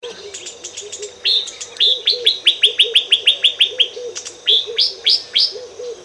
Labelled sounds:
Red-faced Cisticola (Cisticola erythrops)
- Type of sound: song
- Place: Zvimba, Mashonaland West Province, Zimbabwe
- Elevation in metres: 1200
- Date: 2018-06-02 10:30